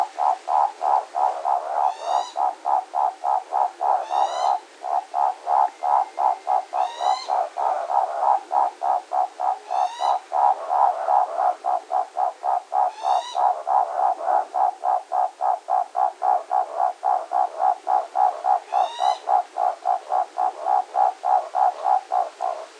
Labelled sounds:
Morepork (Ninox novaeseelandiae)
- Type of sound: call
- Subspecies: novaeseelandiae
- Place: Sandspit, Auckland, Auckland, New Zealand
- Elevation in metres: 60
- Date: 2012-12-26 21:38
- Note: This was a group (2 or 3) Moreporks outside the house in a tree. They kept up the constant low "por, por, por" call with an occasional ascending "mew" call interjected occasionally. They called like this for at least 5 minutes. High pass filtering (below 300Hz) and amplification